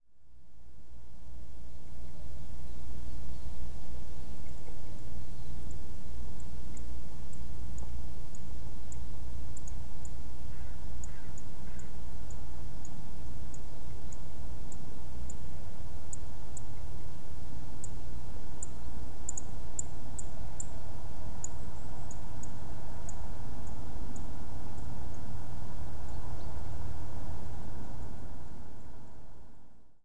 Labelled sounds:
Rustic Bunting (Emberiza rustica)
- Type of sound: call, flight call
- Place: Hällögern; Västerbotten, Sweden
- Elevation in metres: 0
- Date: 2022-09-10 08:00
- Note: Diurnal migrants going overhead